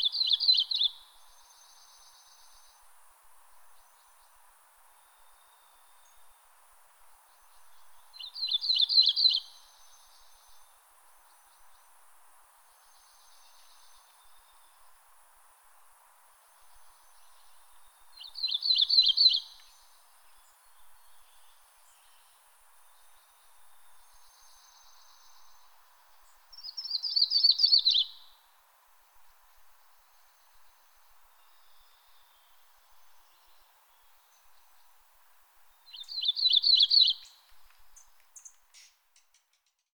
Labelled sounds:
Audubon's Warbler (Setophaga auduboni)
- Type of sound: song